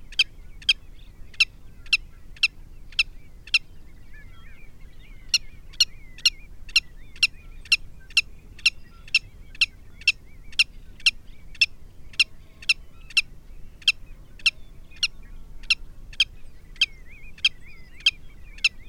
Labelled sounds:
Willet (Tringa semipalmata)